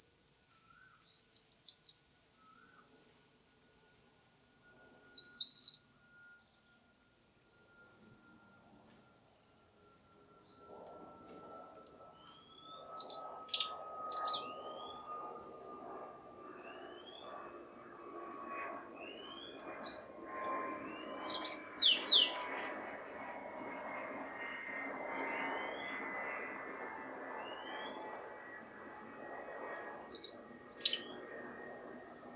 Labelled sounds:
Hainan Blue Flycatcher (Cyornis hainanus)
- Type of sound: call, song
- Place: Ko Kret (near Tambon Ko Kret), Amphoe Pak Kret, Chang Wat Nonthaburi, Thailand
- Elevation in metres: 0
- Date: 2023-12-04 08:51